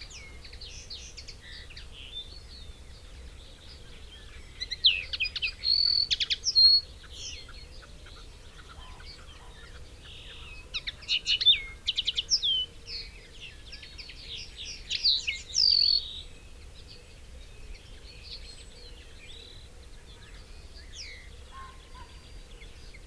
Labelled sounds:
Common Linnet (Linaria cannabina)